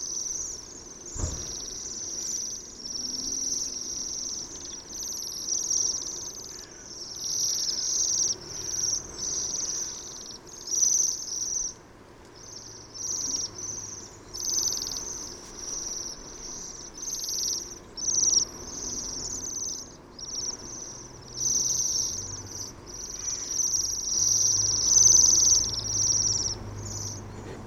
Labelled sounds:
Bohemian Waxwing (Bombycilla garrulus)
- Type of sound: song